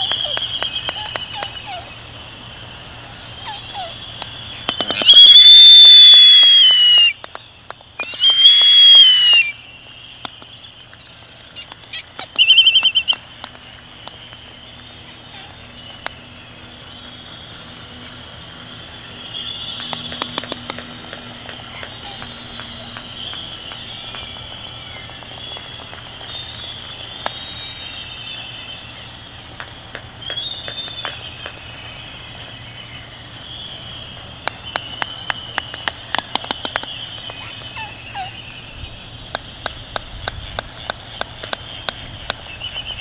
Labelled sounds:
Laysan Albatross (Phoebastria immutabilis)